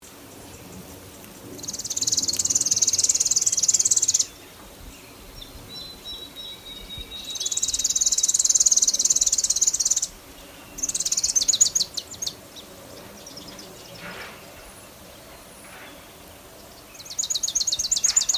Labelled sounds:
Chipping Sparrow (Spizella passerina)
- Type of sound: song
- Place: Sky Meadows State Park, Fairfax County, Virginia, United States
- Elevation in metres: 100
- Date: 2017-04-04 14:30
- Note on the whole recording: A few different song types from a bird about 10ft away from me in some large deciduous trees bordering weedy fields. Amplified and high pass filter with Audacity